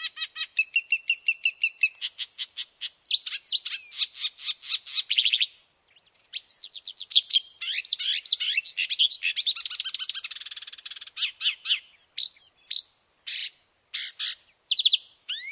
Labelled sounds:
Marsh Warbler (Acrocephalus palustris)